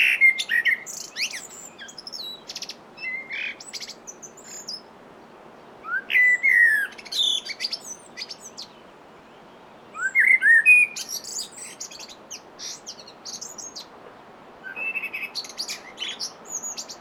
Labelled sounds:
Common Blackbird (Turdus merula)
- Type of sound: song